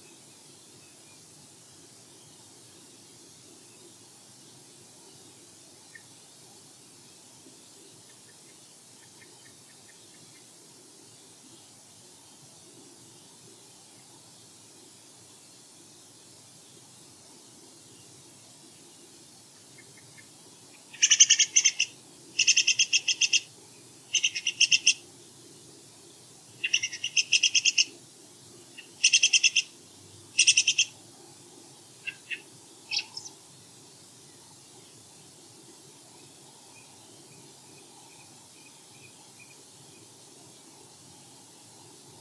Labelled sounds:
Song Thrush (Turdus philomelos)
- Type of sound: alarm call